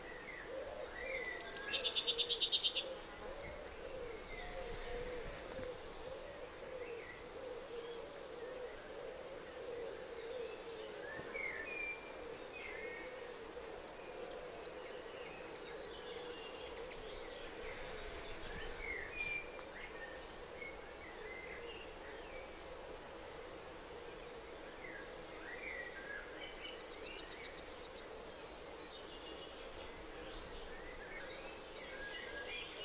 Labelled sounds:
Yellowhammer (Emberiza citrinella)
- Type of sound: song